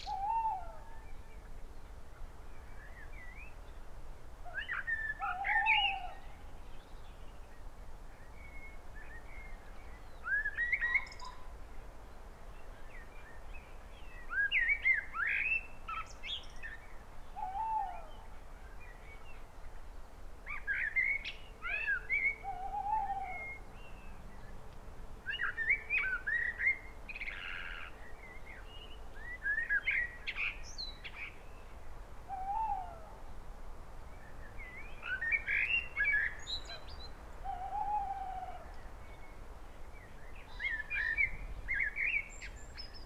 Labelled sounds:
Common Blackbird (Turdus merula)
- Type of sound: song